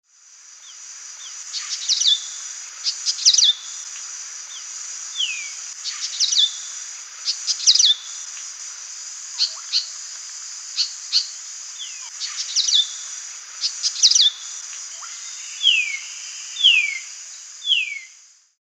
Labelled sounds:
White-naped Monarch (Carterornis pileatus)
- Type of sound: call
- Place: Halmahera, Indonesia
- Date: 1999-09-18